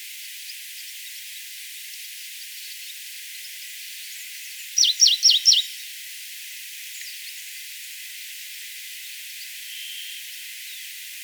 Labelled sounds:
Dusky Warbler (Phylloscopus fuscatus)
- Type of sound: song